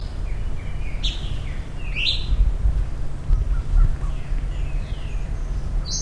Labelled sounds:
Pacific Elaenia (Myiopagis subplacens)
- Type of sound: song
- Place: La Mesa, Pinas, El Oro Province., Ecuador
- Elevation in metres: 1000
- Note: just one song, when I was trying for a Gartered Trogon in a really damaged area by mining-pasture and logging